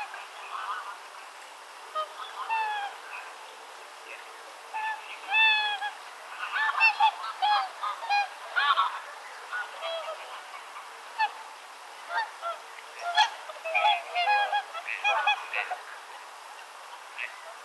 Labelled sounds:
Whooper Swan (Cygnus cygnus)